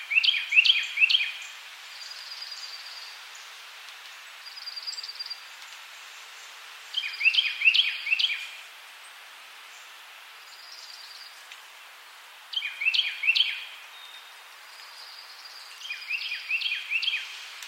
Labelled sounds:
Carolina Wren (Thryothorus ludovicianus)
- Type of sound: song